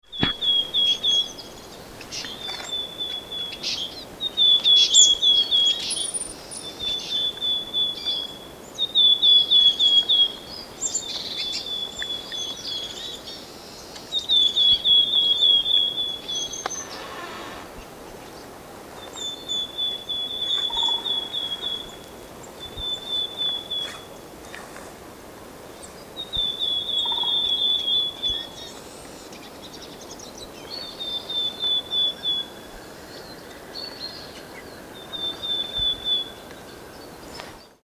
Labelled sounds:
Willow Tit (Poecile montanus)
- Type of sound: song
- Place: Gmina Białowieża (near Białowieża), hajnowski, podlaskie, Poland
- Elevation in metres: 170
- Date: 2019-03-09 08:30